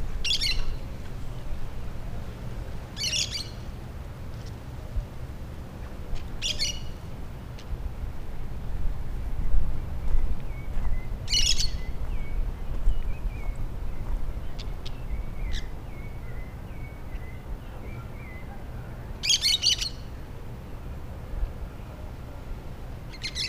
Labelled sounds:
Yellow-chevroned Parakeet (Brotogeris chiriri)
- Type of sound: call